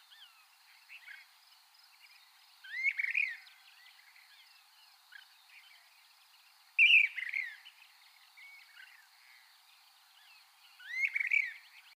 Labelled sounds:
Brown-crested Flycatcher (Myiarchus tyrannulus)
- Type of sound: dawn song